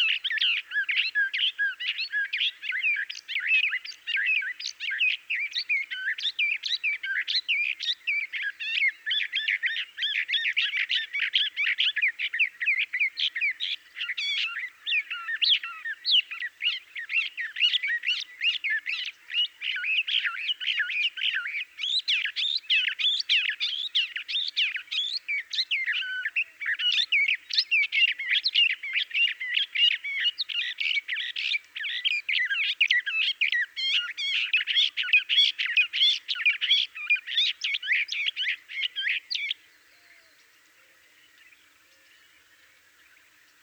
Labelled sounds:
Bendire's Thrasher (Toxostoma bendirei)
- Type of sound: song